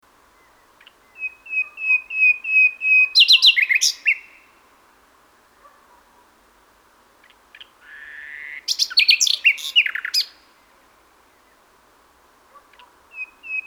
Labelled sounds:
Common Nightingale (Luscinia megarhynchos)
- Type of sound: song
- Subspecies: megarhynchos
- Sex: male
- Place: Warszawa (near Warsaw), Warszawa, Masovian Voivodeship, Poland
- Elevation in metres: 80
- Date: 2013-04-28 22:30
- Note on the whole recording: Second bird in background, most common species of Nightingale in this part of Warsaw from some years, in 2:36.953 Common Moorhen (Gallinula chloropus) flying over on spring passage. In usual thorn shrubs of blackthorn (Prunus spinosa) growing in dry habitat underneath of embankment with hot south exposure - see also comment under XC134265 about habit